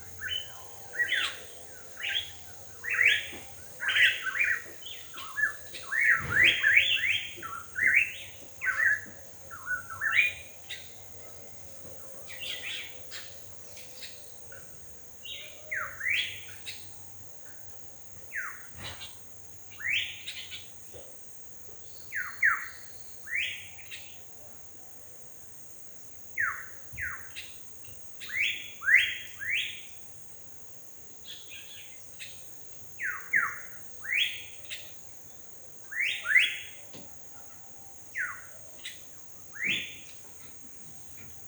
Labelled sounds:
Northern Variable Pitohui (Pitohui kirhocephalus)